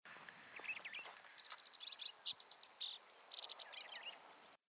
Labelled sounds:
Cassin's Sparrow (Peucaea cassinii)
- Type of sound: song
- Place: Rodeo, Hidalgo County, New Mexico, United States
- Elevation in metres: 1200
- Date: 2011-07-30 07:12
- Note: chatter song given in flight; Individual No 1